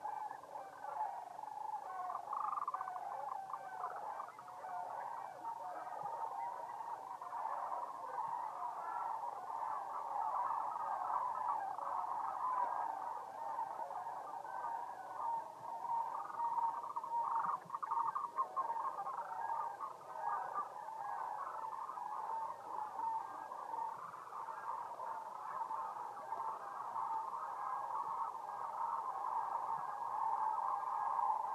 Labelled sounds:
Sandhill Crane (Antigone canadensis)
- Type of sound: call